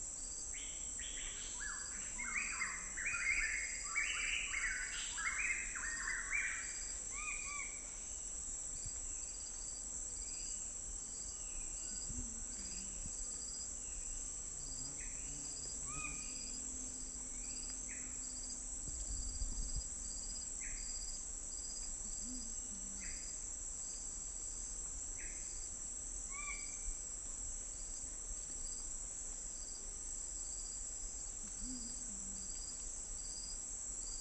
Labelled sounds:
King Bird-of-paradise (Cicinnurus regius)